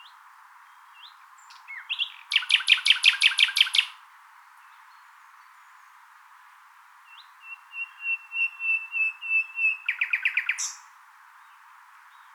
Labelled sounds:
Common Nightingale (Luscinia megarhynchos)
- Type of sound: song